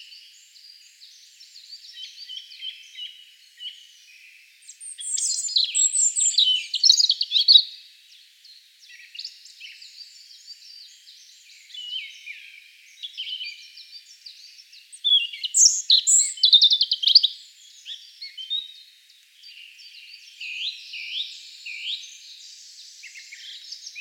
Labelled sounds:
European Robin (Erithacus rubecula)
- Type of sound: song